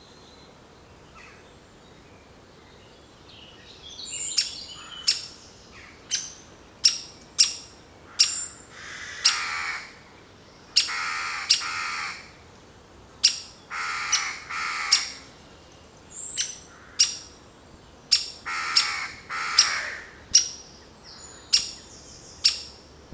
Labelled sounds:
Great Spotted Woodpecker (Dendrocopos major)